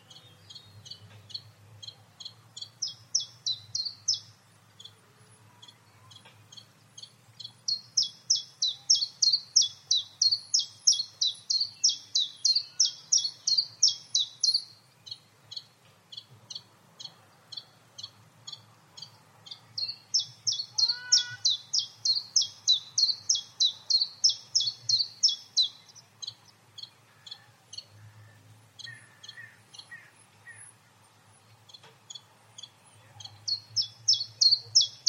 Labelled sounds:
Common Chiffchaff (Phylloscopus collybita)
- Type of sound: song